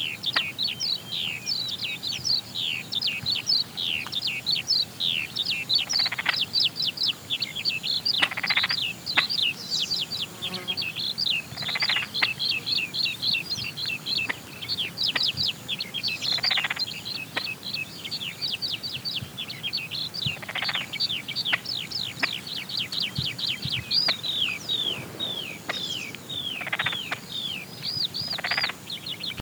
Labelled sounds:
Great Crested Grebe (Podiceps cristatus)
- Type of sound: call